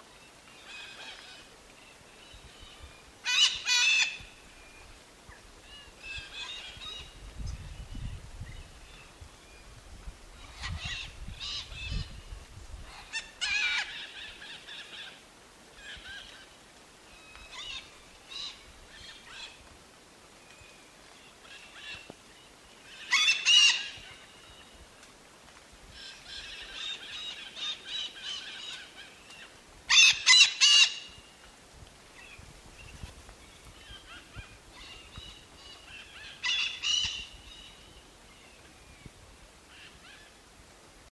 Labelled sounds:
Golden-plumed Parakeet (Leptosittaca branickii)
- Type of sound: call